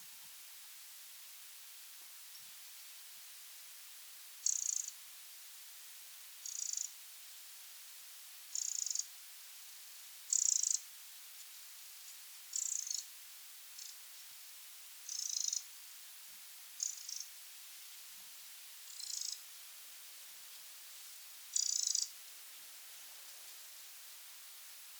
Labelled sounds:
Eurasian Wren (Troglodytes troglodytes)
- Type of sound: song